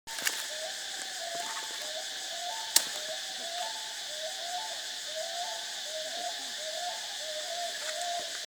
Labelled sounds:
Giant Ibis (Pseudibis gigantea)
- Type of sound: song
- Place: Pring Thum, Choam Ksant, Preah Vihear Province, Cambodia
- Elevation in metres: 70
- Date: 2013-03-17 05:29
- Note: Two birds displaying from tree roost at dawn. Cicada background chorus has started here